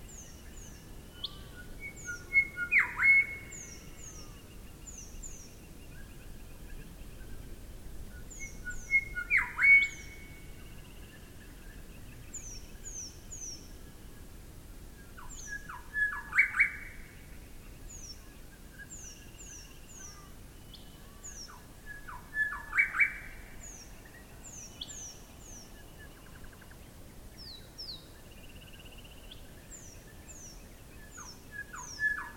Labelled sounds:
Grey Shrikethrush (Colluricincla harmonica)